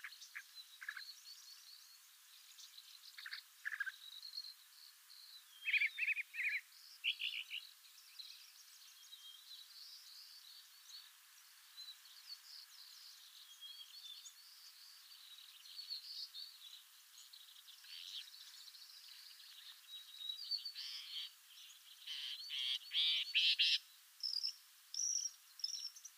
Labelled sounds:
Northern Mockingbird (Mimus polyglottos)
- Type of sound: song